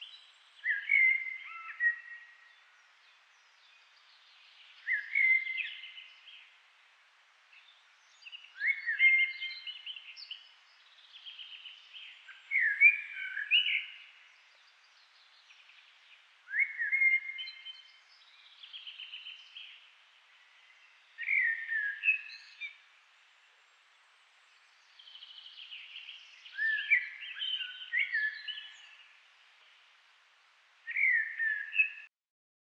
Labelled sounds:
Common Blackbird (Turdus merula)
- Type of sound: song